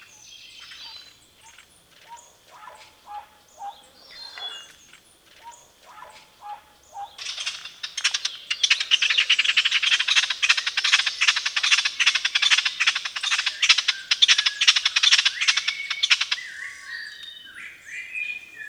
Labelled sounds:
Grey-barred Wren (Campylorhynchus megalopterus)
- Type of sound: call, song
- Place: Volcan Nieve, Jalisco, Mexico
- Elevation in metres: 3000
- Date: 2016-06-10 07:03